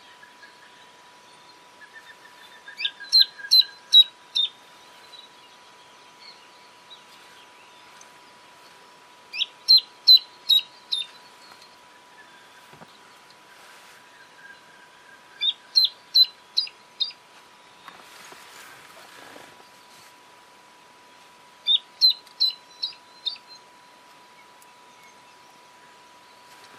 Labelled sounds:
Freckle-breasted Thornbird (Phacellodomus striaticollis)
- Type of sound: song